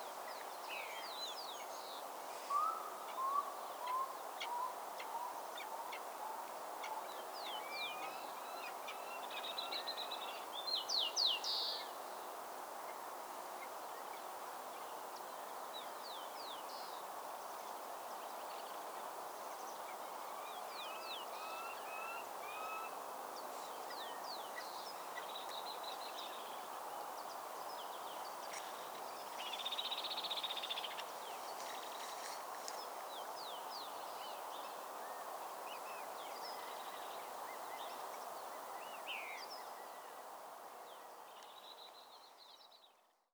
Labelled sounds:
Crag Chilia (Ochetorhynchus melanurus)